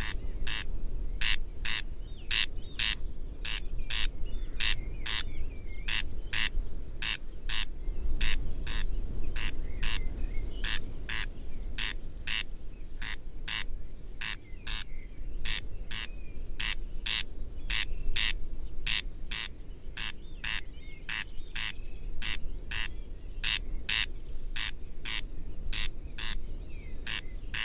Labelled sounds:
Corn Crake (Crex crex)
- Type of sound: song